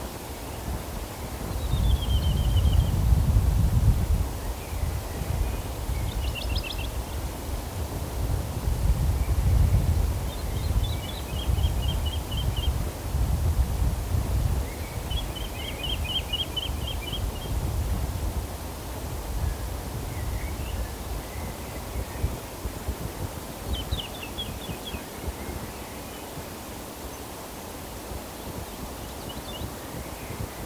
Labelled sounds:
Woodlark (Lullula arborea)
- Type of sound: song
- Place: Gothenburg, Mölndal Municipality, Västra Götalands län, Sweden
- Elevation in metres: 80
- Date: 2021-04-29 07:30
- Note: recorded with FP2 and a videomic me. noisereduction 6 db with audacity